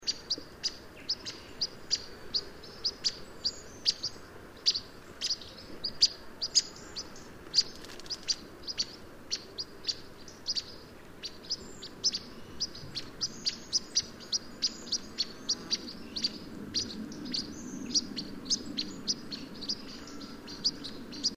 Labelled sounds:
European Pied Flycatcher (Ficedula hypoleuca)
- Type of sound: call
- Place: Guils-Fontanera, La Cerdanya, Catalunya, Spain
- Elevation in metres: 1900
- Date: 2016-09-03 15:03